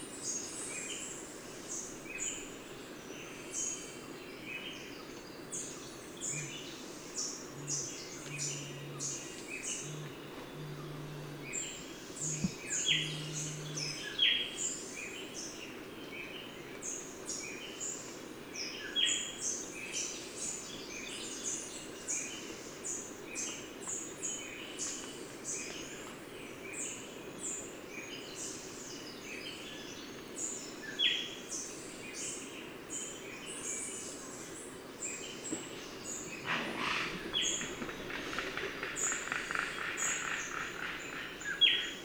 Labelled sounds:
Horned Guan (Oreophasis derbianus)